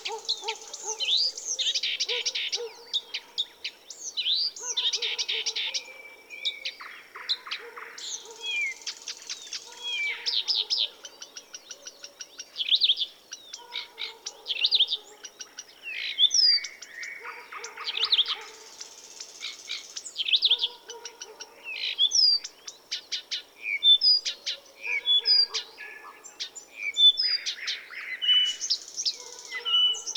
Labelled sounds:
Blyth's Reed Warbler (Acrocephalus dumetorum)